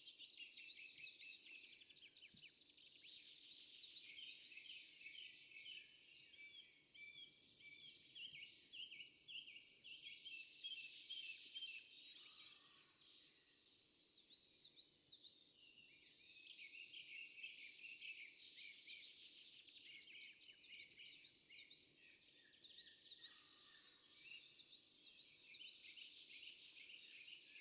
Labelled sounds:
Eurasian Treecreeper (Certhia familiaris)